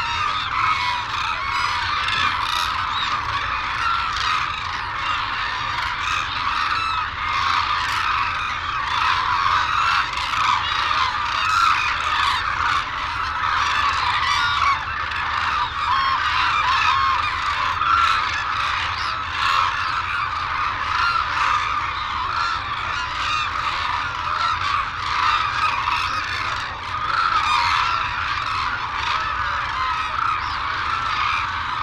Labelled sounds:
Hooded Crane (Grus monacha)